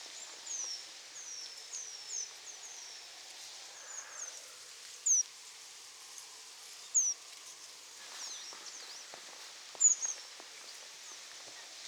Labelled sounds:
Eurasian Penduline Tit (Remiz pendulinus)
- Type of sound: call, short calls
- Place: D779, Étang de Charnier, Étang de Crey, Camargue, France
- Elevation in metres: 0
- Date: 2022-02-12 15:00